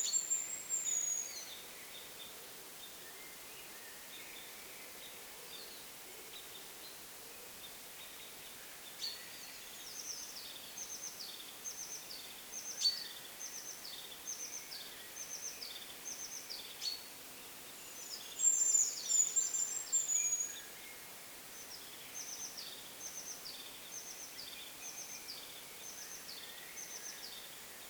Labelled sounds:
Hazel Grouse (Tetrastes bonasia)
- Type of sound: song